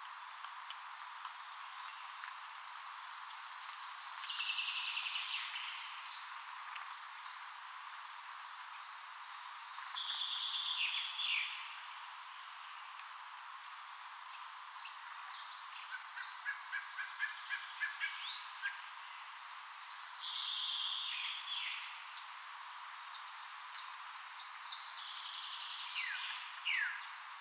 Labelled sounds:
European Robin (Erithacus rubecula)
- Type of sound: begging call